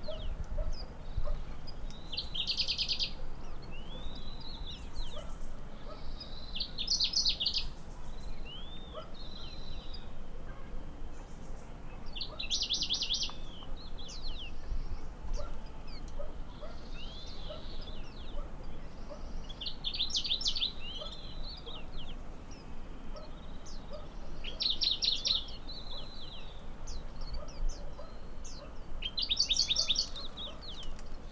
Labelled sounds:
Grey-crowned Warbler (Phylloscopus tephrocephalus)
- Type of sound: song